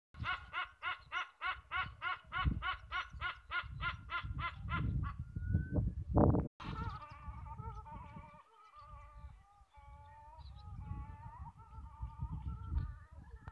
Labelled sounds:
Silvery-cheeked Hornbill (Bycanistes brevis)
- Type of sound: call, flight call
- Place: kwakilusu, oloitoktok, Kenya
- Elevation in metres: 1400
- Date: 2017-11-24 13:16